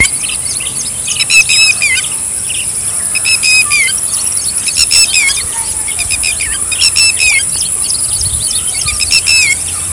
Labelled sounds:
Red-wattled Lapwing (Vanellus indicus)
- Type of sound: alarm call
- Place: Venmony, Alappuzha, Kerala, India
- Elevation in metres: 10
- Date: 2016-03-29 10:00